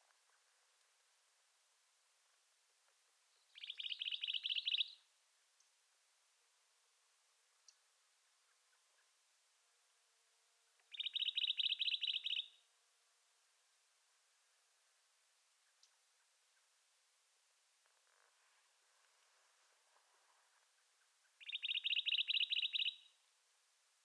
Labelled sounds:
Juniper Titmouse (Baeolophus ridgwayi)